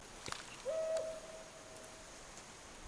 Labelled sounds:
Mottled Wood Owl (Strix ocellata)
- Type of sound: call
- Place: Tansa. Palghar, Maharashtra, India
- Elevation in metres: 220
- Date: 2019-02-10 18:42